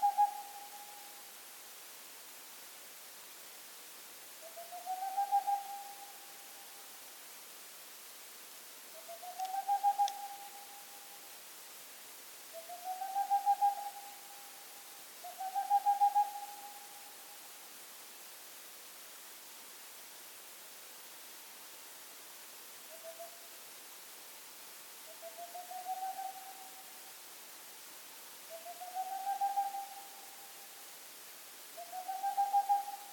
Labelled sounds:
Boreal Owl (Aegolius funereus)
- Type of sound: song